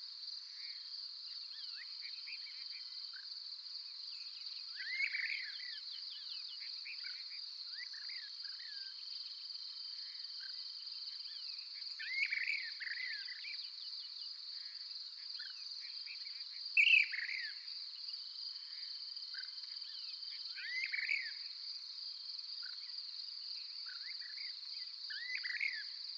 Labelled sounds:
Brown-crested Flycatcher (Myiarchus tyrannulus)
- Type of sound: dawn song